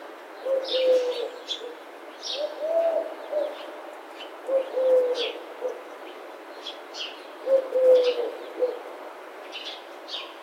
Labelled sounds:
Eurasian Collared Dove (Streptopelia decaocto)
- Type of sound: call